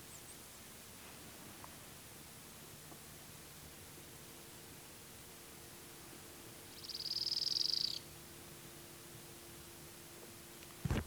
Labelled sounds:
Streak-backed Canastero (Asthenes wyatti)